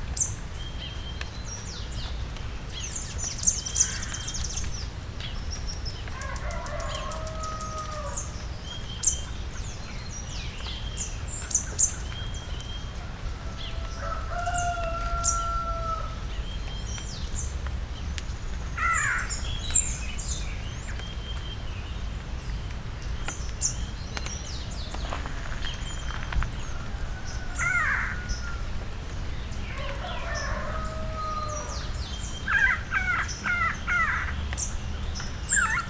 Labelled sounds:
Chestnut-capped Warbler (Basileuterus delattrii)
- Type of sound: call